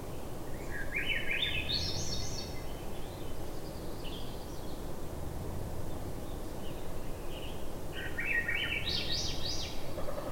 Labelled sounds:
Swainson's Thrush (Catharus ustulatus)
- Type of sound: song